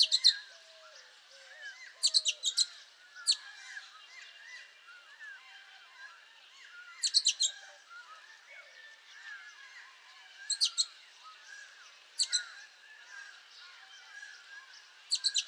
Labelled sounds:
House Finch (Haemorhous mexicanus)
- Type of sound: call